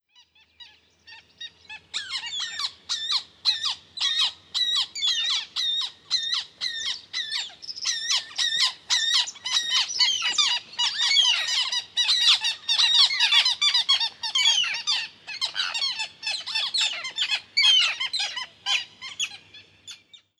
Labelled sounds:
Little Gull (Hydrocoloeus minutus)
- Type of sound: alarm call
- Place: Norum, Robertsfors Ö, Robertsfors Municipality, Västerbottens län, Sweden
- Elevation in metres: 0
- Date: 2022-06-25 20:00